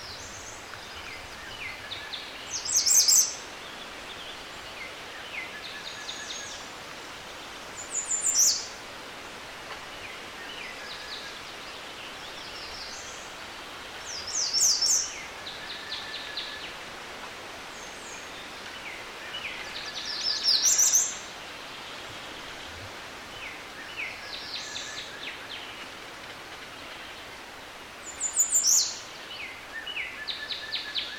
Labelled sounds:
American Redstart (Setophaga ruticilla)
- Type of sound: song